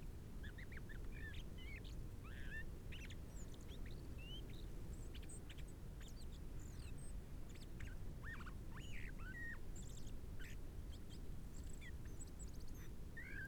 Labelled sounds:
Common Blackbird (Turdus merula)